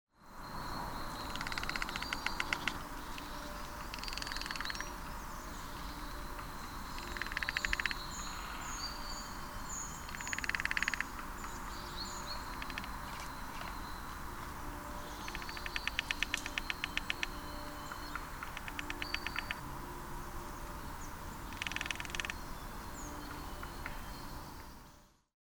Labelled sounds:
Lesser Spotted Woodpecker (Dryobates minor)
- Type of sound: drumming
- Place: Lier, Antwerp, Flanders, Belgium
- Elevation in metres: 20
- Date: 2021-01-31 10:00